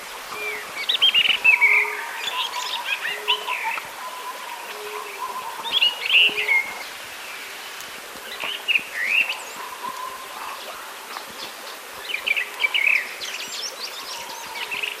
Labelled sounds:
Indian Blackbird (Turdus simillimus)
- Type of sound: song
- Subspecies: kinnisii
- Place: Arrenga Pool, Nuwara Eliya, Central Province, Sri Lanka
- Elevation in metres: 2200
- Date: 2007-03-11 07:00
- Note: At least two around small pond at km 23-24